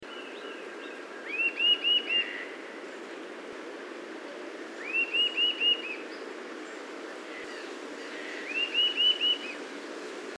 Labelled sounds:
Sibilant Sirystes (Sirystes sibilator)
- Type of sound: song
- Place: Road just before entrance Itatiaia NP, Brazil
- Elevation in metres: 700
- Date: 2010-08-31 08:53
- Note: Bird not seen, id by Hermann Redies